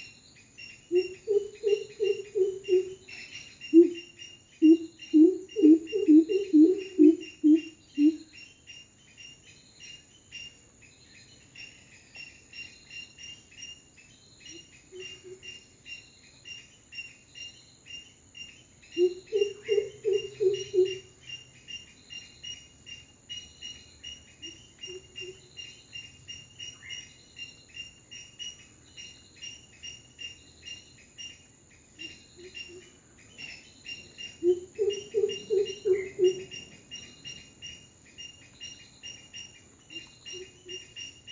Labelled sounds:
Greater Coucal (Centropus sinensis)